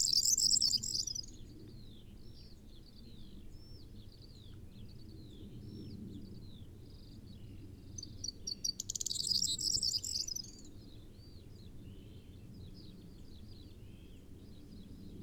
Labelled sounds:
Corn Bunting (Emberiza calandra)
- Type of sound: song